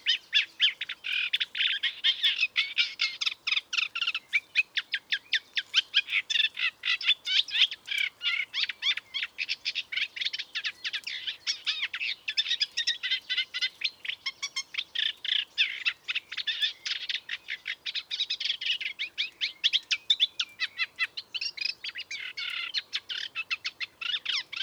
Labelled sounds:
Eurasian Reed Warbler (Acrocephalus scirpaceus)
- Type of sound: song